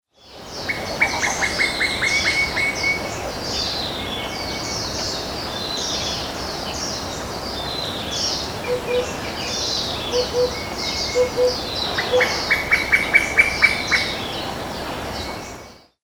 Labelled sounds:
Oriental Cuckoo (Cuculus optatus)
- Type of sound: calla
- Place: Fongde Village, Shanshang Township, Tainan County, Taiwan
- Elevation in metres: 50
- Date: 2010-03-27 07:50